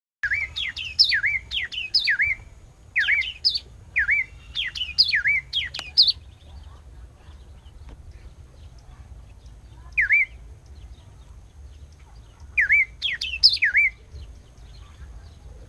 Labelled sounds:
Long-billed Wren (Cantorchilus longirostris)
- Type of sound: song
- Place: Assentamentos no pé da Serra Grande-Pão de Açúcar-alagoas-Brasil, Brazil
- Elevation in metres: 200
- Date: 2012-07-14 11:17
- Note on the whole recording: A medida que se avança mata adentro se encontra outros sons diferentes d cantos desse incrível pássaro